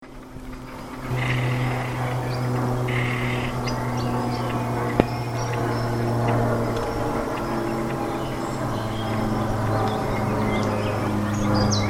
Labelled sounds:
European Pied Flycatcher (Ficedula hypoleuca)
- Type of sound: song
- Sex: male
- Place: Stockholm, Stockholm Municipality, Stockholms län, Sweden
- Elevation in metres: 20
- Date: 2016-05-16 20:30
- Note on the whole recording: Some clicks and background noise removed, but no filters or noise reduction employed. Weather: Fine, clear, dry, Spring evening I dont recall getting great views of the bird at the time, but the song is quite clear. There are lots of vocalisations from other birds in the area, including possibly Goldeneye, Barnacle Goose, Great Crested Grebe and Common Sandpiper, which were also seen in the same area during the visit when this recording was made